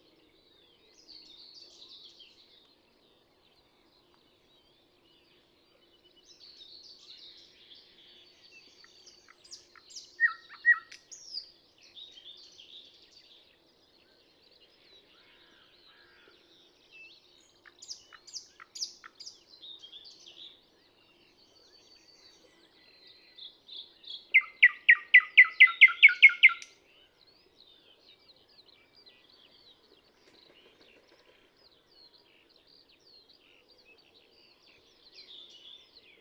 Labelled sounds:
Thrush Nightingale (Luscinia luscinia)
- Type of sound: song